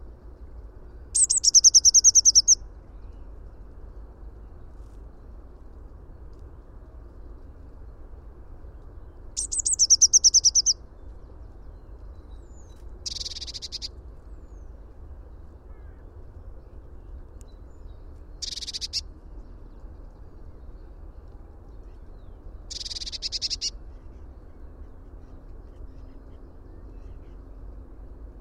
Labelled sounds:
Eurasian Blue Tit (Cyanistes caeruleus)
- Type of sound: song
- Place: F44 - LA-CHAPELLE-SUR-ERDRE, La Grimaudiere, France
- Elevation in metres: 10
- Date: 2016-01-04 09:00
- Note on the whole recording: wildtronics.. IN FAR BACKGROUND BLACK WOODPECKER